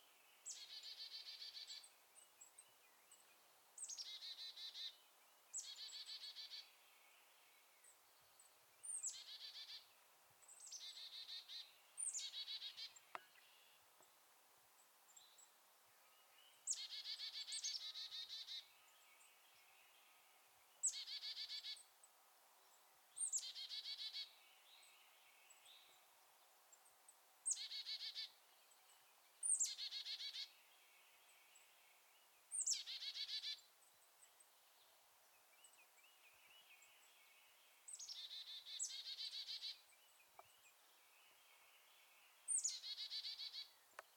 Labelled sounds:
Carolina Chickadee (Poecile carolinensis)
- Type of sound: call